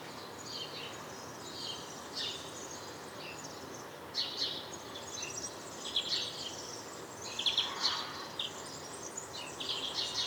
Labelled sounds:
European Serin (Serinus serinus)
- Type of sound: song